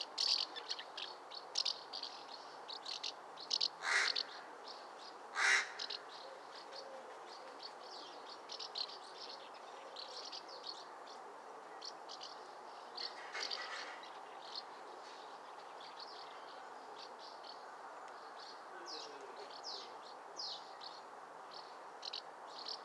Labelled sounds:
Common House Martin (Delichon urbicum)
- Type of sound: flight call